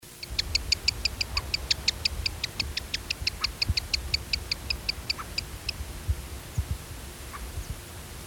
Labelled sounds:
Streak-fronted Thornbird (Phacellodomus striaticeps)
- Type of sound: call, ticking call
- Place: Argentina Jujuy: Lagunilla de Pozuelos, Argentina
- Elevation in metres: 3765
- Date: 2009-03-20